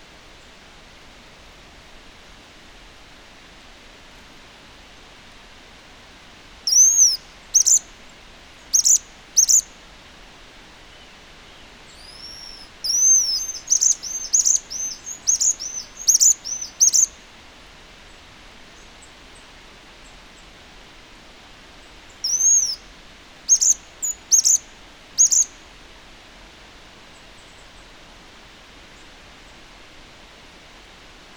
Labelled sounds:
Slaty-backed Chat-Tyrant (Ochthoeca cinnamomeiventris)
- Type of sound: song